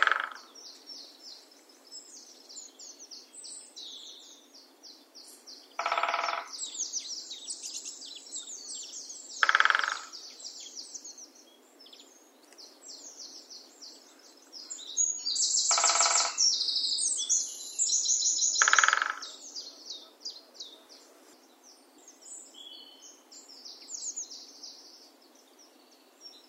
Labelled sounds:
Great Spotted Woodpecker (Dendrocopos major)
- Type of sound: drumming